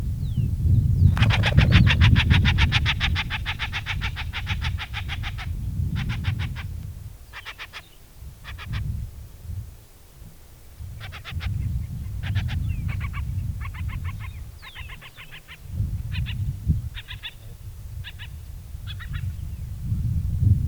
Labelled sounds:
Noble Snipe (Gallinago nobilis)
- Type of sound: Wing sound, alarm call, flight call
- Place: Rincón del oso reserve, Vereda Pantano de Arce, Subachoque, Cundinamarca, Colombia
- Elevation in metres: 3200
- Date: 2019-05-04 10:04